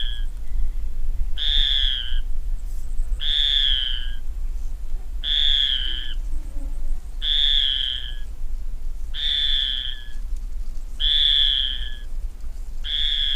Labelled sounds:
Ocellated Crake (Micropygia schomburgkii)
- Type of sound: song